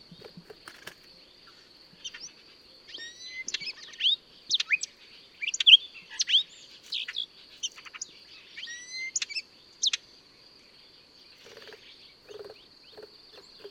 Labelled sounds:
Hooded Oriole (Icterus cucullatus)
- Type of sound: dawn song